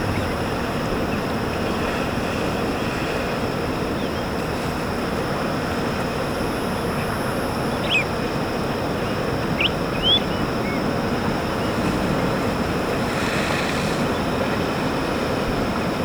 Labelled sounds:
Pacific Golden Plover (Pluvialis fulva)
- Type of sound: call